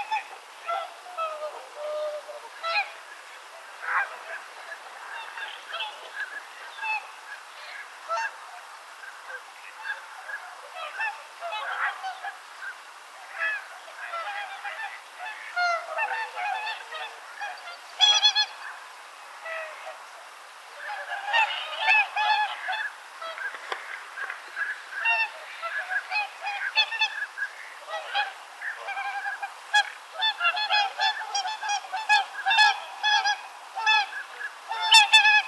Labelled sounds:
Whooper Swan (Cygnus cygnus)